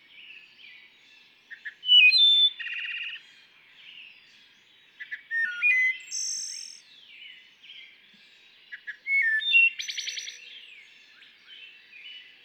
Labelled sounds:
Wood Thrush (Hylocichla mustelina)
- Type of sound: dawn song